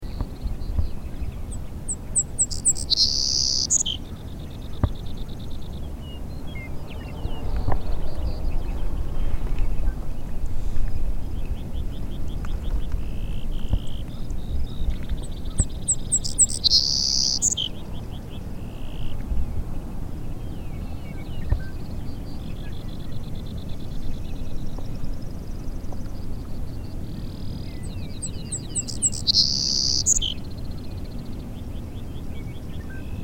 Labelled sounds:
Savannah Sparrow (Passerculus sandwichensis)
- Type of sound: song
- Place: Red Canyon Rd (CR 115), Glenwood Springs, Garfield County, Colorado, United States
- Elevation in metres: 2200
- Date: 2013-06-10 06:45
- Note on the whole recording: Typical song given from shrubby area near roadside. Habitat is mixed grassland/sagebrush mountain valley. Signal amplified several dB